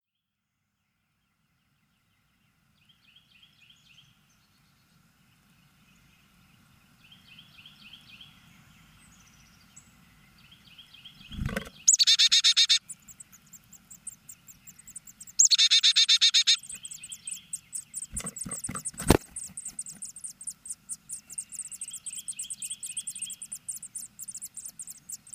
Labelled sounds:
Carolina Chickadee (Poecile carolinensis)
- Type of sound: call
- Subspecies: carolinensis
- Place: Skidaway Island, Chatham County, GA USA, United States
- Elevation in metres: 4
- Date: 2017-04-17 08:30
- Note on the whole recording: I attached a recorder to the nest box and threaded the tiny microphone through the opening. The chicks are 1 day old at this point, and in full throat. The parent bird sings an entire phrase when entering the box, unlike a Carolina Wren I recorded last year, which used only a chip note to alert the nestlings. Even after the bird has flown, the nestlings continue to call feebly for a minute or so. I have shortened the file from its original 42 minutes, and also reduced the intervals between visits, which were unpredictable anyway. The intervals averaged approximately 3 minutes, 45 seconds, and varied between 2 minutes, 15 seconds, and 4 minutes, 30 seconds. Recorder: Olympus LS-10 microphone: Senal CL-6